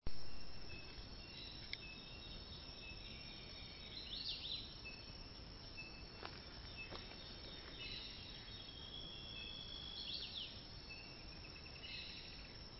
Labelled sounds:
Dusky-capped Greenlet (Pachysylvia hypoxantha)
- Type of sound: song
- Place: Mâncio Lima, Acre - Arie Japiim Pentecoste, Brazil
- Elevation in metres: 180
- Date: 2013-06-28 07:40